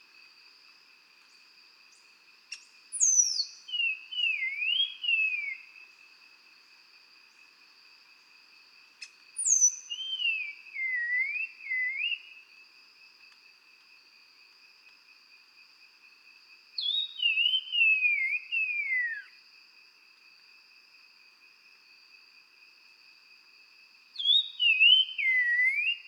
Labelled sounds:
Red-and-black Grosbeak (Periporphyrus erythromelas)